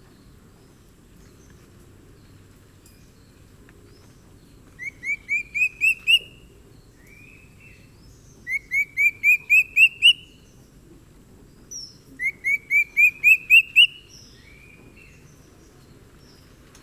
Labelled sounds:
Fork-tailed Drongo-Cuckoo (Surniculus dicruroides)